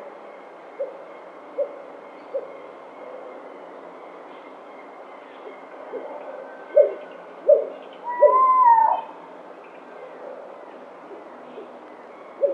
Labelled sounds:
Mottled Owl (Strix virgata)